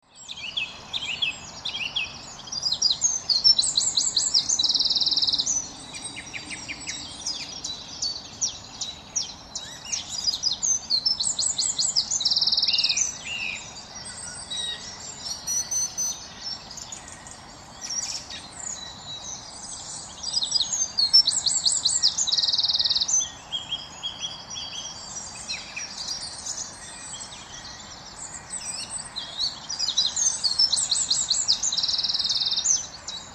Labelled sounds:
Eurasian Wren (Troglodytes troglodytes)
- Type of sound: song
- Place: Genneper Parken, Eindhoven, Noord-Brabant, Netherlands
- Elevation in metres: 20
- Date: 2020-03-16 05:55